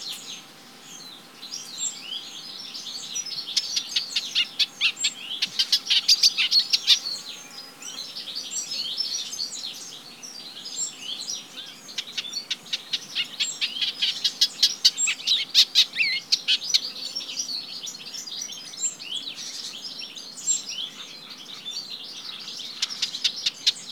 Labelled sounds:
Western Olivaceous Warbler (Iduna opaca)